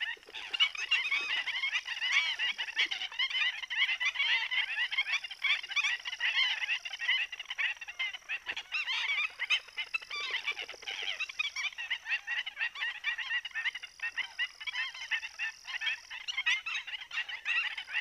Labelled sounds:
Black-winged Stilt (Himantopus himantopus)